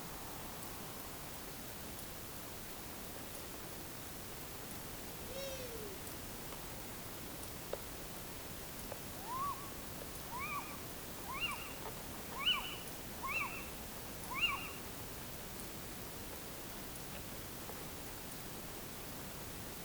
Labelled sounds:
Little Owl (Athene noctua)